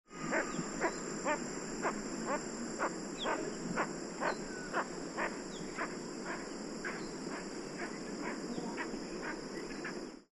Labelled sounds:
Western Cattle Egret (Bubulcus ibis)
- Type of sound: call
- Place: Finca Rubel Chaim, Alta Verapaz, Guatemala
- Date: 2024-02-18 09:00